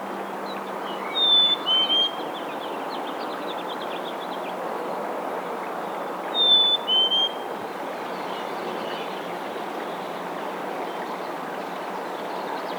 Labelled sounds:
Black-capped Chickadee (Poecile atricapillus)
- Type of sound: call